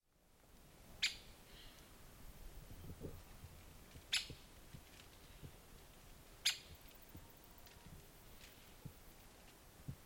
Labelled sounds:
White-winged Woodpecker (Dendrocopos leucopterus)
- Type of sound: call
- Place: Balkhash District, Almaty Province, Kazakhstan
- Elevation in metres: 360
- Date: 2017-07-02 05:30
- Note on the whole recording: Bird calling at dawn from turanga trees by campsite